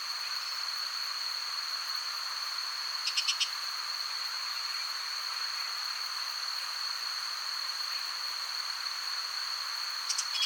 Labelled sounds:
Yellow-eyed Black Flycatcher (Melaenornis ardesiacus)